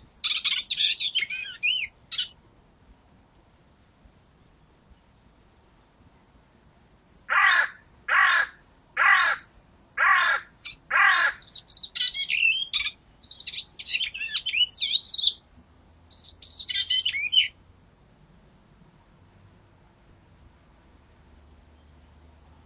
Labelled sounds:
Icterine Warbler (Hippolais icterina)
- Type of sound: song